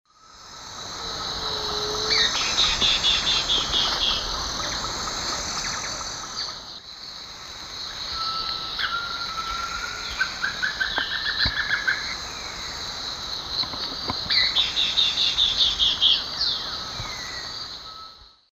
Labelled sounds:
Yellow-crowned Elaenia (Myiopagis flavivertex)
- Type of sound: call
- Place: Sucumbíos: 'La Selva Jungle Lodge', n bank Río Napo, Ecuador
- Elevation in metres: 220